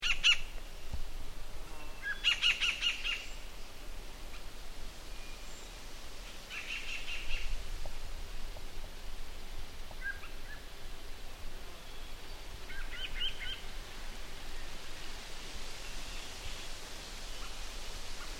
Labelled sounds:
Canada Jay (Perisoreus canadensis)
- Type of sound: call, song
- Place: Spring Pond Bog, Franklin County, New York, United States
- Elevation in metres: 480
- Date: 2014-06-29 11:30
- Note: Group of three birds calling from top of deciduous trees along trail